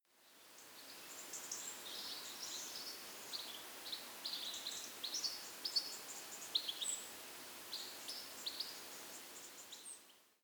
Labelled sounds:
European Goldfinch (Carduelis carduelis)
- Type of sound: flight call
- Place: Tarnos, Landes, Nouvelle-Aquitaine, France
- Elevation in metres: 40
- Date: 2018-11-03 07:08
- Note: Exceptionnaly contacted by night. But just 2 minutes before civil twilight